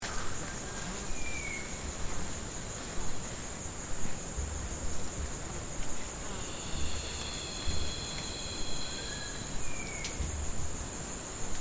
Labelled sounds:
Fire-crested Alethe (Alethe castanea)
- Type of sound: song
- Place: Lobeke National park, Gran Savanna camp, Cameroon
- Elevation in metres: 400
- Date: 2019-03-14 17:30
- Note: I heard two males on forest interior probably from canopy. Recording distance was 30 meters